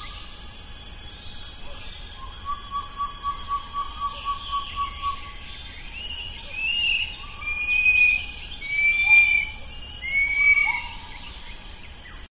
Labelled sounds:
Crested Partridge (Rollulus rouloul)
- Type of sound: song